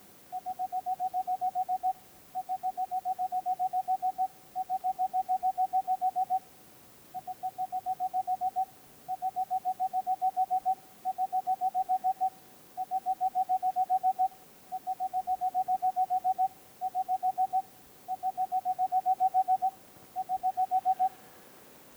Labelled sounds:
Boreal Owl (Aegolius funereus)
- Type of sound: call, song
- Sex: female, male
- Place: Arrondissement de Pontarlier (near Châtelblanc), Doubs, Bourgogne-Franche-Comté, France
- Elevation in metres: 1100
- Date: 2024-04-12 23:30
- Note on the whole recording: A pair. Male is singing from the exit of its tree nest hole. At the end of the recording, female calls and male song from inside nest hole. Approximate location